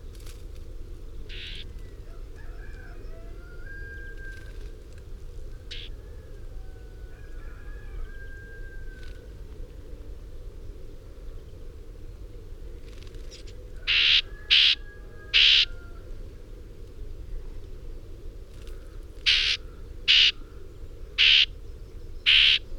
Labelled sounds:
Common Whitethroat (Curruca communis)
- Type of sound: call